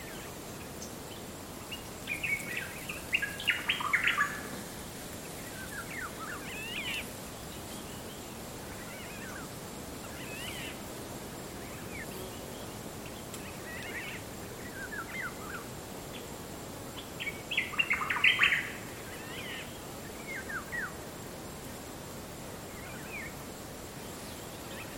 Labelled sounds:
Eastern Nicator (Nicator gularis)
- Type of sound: song
- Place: Mutulanganga area, Southern province, Zambia
- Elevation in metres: 440
- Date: 2019-01-06 15:00